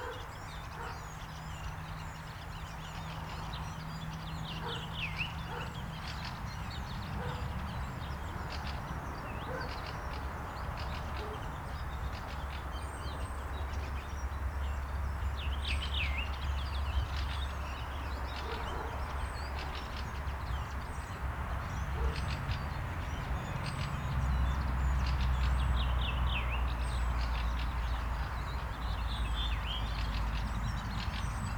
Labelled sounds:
Redwing (Turdus iliacus)
- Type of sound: song